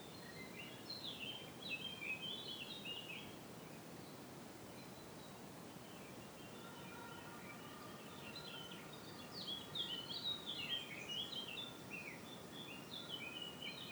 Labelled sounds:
Eurasian Blackcap (Sylvia atricapilla)
- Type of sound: song